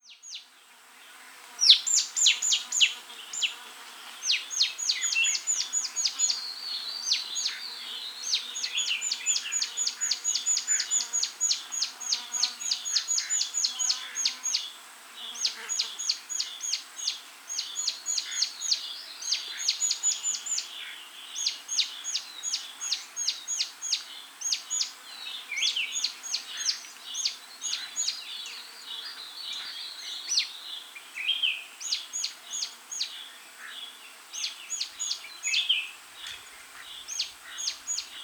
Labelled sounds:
Mountain Bulbul (Ixos mcclellandii)
- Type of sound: call
- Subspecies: tickelli
- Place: KM34.5 Ridge Fork, Doi Inthanon National Park, Thailand
- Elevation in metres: 1600
- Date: 2021-03-25 11:57